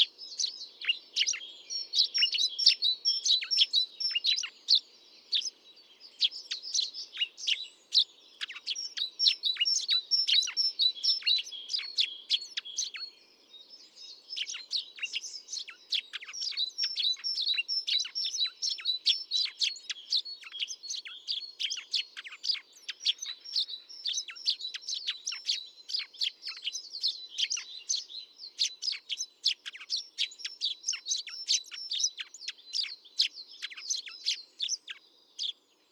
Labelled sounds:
Eurasian Tree Sparrow (Passer montanus)
- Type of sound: song